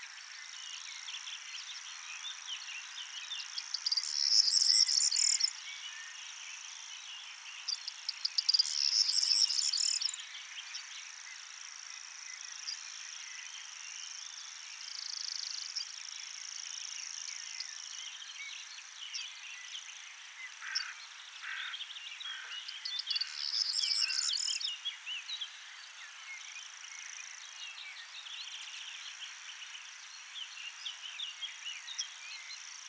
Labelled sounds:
Corn Bunting (Emberiza calandra)
- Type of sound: song